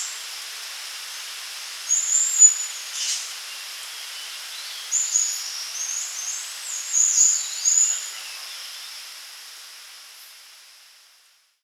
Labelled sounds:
Guaiabero (Bolbopsittacus lunulatus)
- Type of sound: song